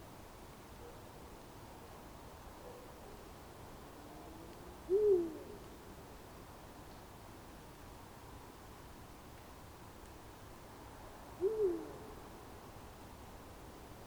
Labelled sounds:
Eurasian Eagle-Owl (Bubo bubo)
- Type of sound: song